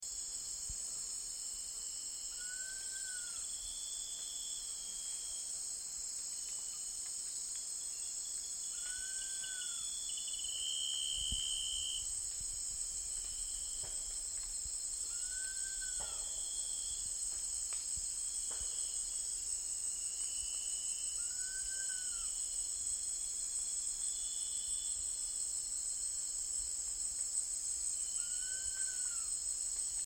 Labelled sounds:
Long-billed Woodcreeper (Nasica longirostris)
- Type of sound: call
- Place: San Lorenzo, Loreto, Peru
- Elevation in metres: 160
- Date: 2013-06-19